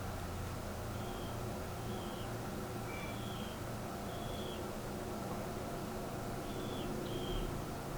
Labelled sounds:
Dunlin (Calidris alpina)
- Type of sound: nocturnal flight call
- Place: Minnertsga, Waadhoeke, Friesland, Netherlands
- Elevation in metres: 0
- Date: 2021-07-17 23:30